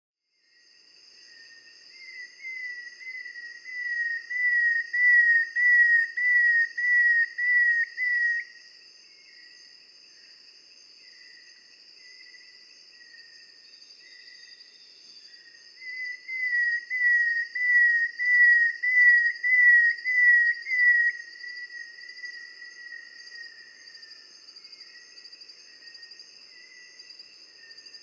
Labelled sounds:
Black-throated Antshrike (Frederickena viridis)
- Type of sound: song
- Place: Brownsberg, Brokopondo, Suriname
- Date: 2014-03-20 07:00